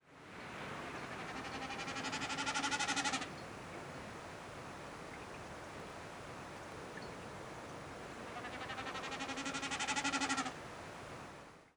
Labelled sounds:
Common Snipe (Gallinago gallinago)
- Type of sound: song
- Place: Lyngøy, Øygarden, Vestland, Norway
- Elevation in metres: 10
- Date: 2023-05-29 01:00